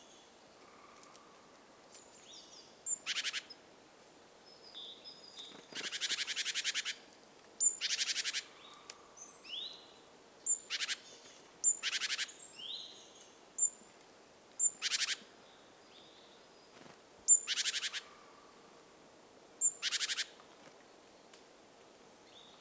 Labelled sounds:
Great Tit (Parus major)